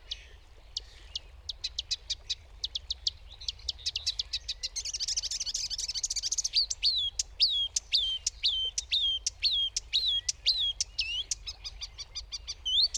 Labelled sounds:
Marsh Warbler (Acrocephalus palustris)
- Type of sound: song